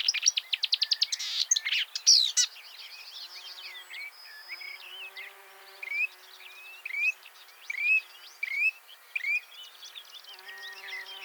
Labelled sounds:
Marsh Warbler (Acrocephalus palustris)